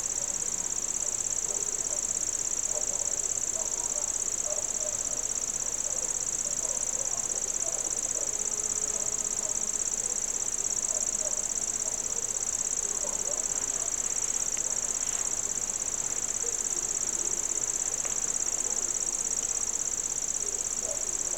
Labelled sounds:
Lanceolated Warbler (Locustella lanceolata)
- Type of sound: song